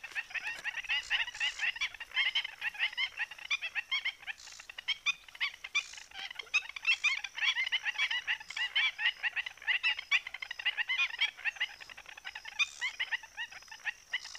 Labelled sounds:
Black-winged Stilt (Himantopus himantopus)